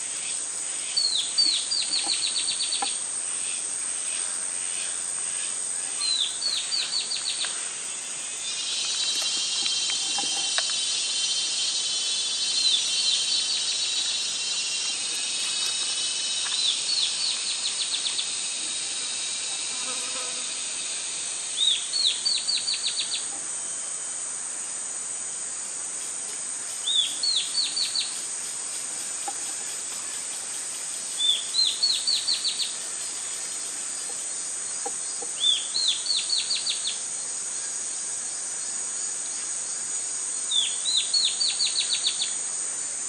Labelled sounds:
Dot-winged Antwren (Microrhopias quixensis)
- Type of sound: song
- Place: Ponte dos incapazes, Porto Velho, Rondônia, Brazil
- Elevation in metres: 90
- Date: 2023-08-05 10:34